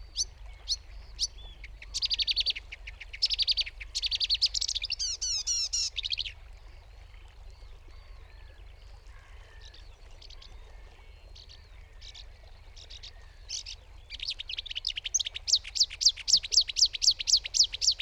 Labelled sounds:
Marsh Warbler (Acrocephalus palustris)
- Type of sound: song